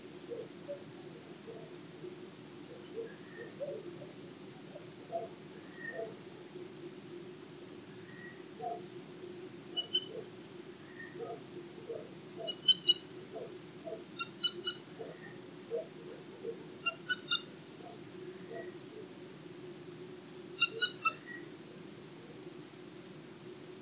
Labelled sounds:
Common Moorhen (Gallinula chloropus)
- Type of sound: call
- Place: Solsonès (near Solsona), Lleida, Catalunya, Spain
- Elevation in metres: 700
- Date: 2020-04-11 01:30